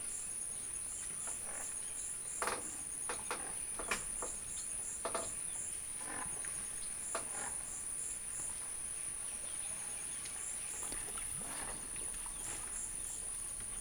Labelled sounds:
Hartlaub's Duck (Pteronetta hartlaubii)
- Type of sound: call, flight call
- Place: Bayanga, Sangha-Mbare, Central African Republic
- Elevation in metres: 460
- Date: 2019-09-16 10:30
- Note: Dzanga Bai. Recording was not modified. There is some background noice from the wooden platform on which we were standing